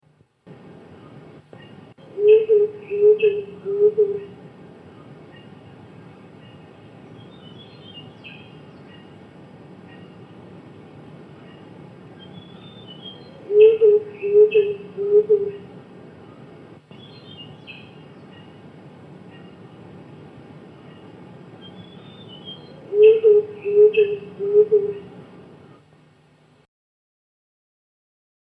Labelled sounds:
Green-billed Coucal (Centropus chlororhynchos)
- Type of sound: song
- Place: Sri Lanka